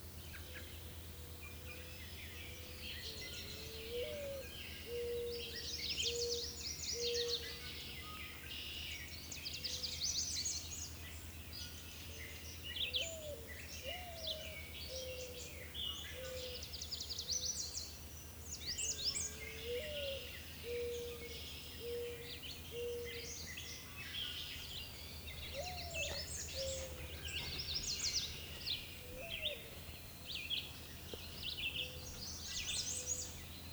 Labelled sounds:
Mourning Dove (Zenaida macroura)
- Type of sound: song
- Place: Chatham-Kent (near Morpeth), Chatham-Kent, Ontario, Canada
- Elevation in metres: 180
- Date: 2023-05-22 08:00